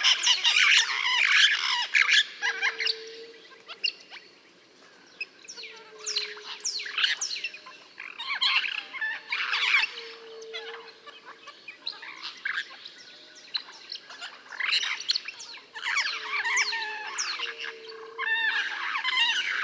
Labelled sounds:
White-fronted Amazon (Amazona albifrons)
- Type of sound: call